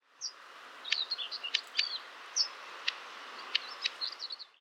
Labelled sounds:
Bluethroat (Luscinia svecica)
- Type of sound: call
- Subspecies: namnetum
- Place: Loix, Charente-Maritime, Nouvelle-Aquitaine, France
- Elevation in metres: 0
- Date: 2022-05-22 11:00